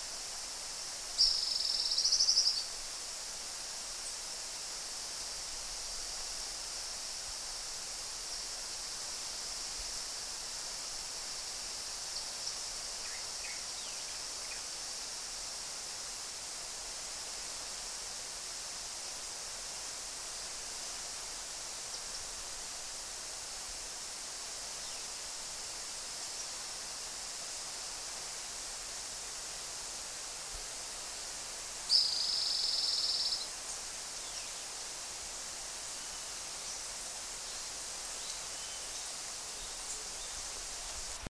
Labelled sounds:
Southern Bristle Tyrant (Pogonotriccus eximius)
- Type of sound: song